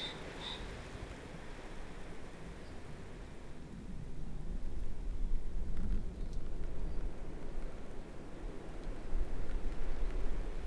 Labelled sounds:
Lesser Whitethroat (Curruca curruca)
- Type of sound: song